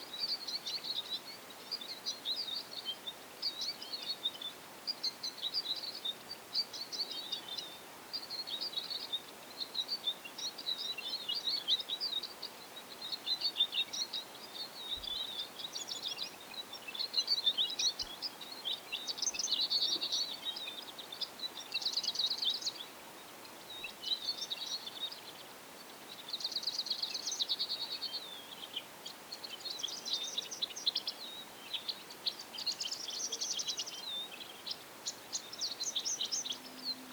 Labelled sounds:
Melodious Lark (Mirafra cheniana)